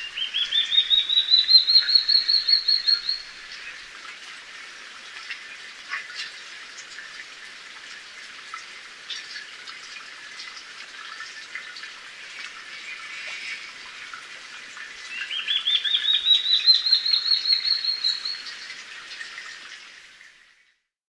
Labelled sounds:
Crescent-faced Antpitta (Grallaricula lineifrons)
- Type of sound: song